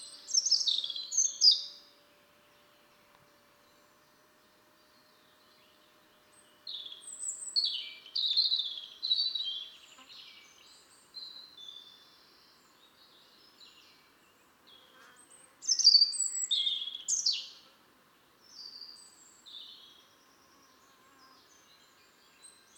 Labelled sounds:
European Robin (Erithacus rubecula)
- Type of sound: song